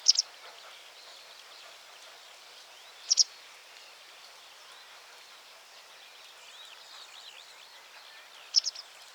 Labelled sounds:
White Wagtail (Motacilla alba)
- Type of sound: call
- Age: adult
- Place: Wartburgkreis (near Werra-Suhl-Tal), Kassel, Thüringen, Germany
- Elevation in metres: 220
- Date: 2022-06-01 07:30